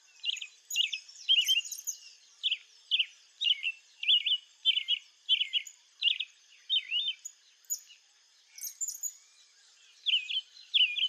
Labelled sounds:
Black-billed Thrush (Turdus ignobilis)
- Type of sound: song